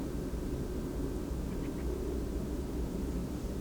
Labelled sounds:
Fieldfare (Turdus pilaris)
- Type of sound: nocturnal flight call
- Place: Tarnos, Landes, Nouvelle-Aquitaine, France
- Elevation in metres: 40
- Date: 2019-12-03 00:30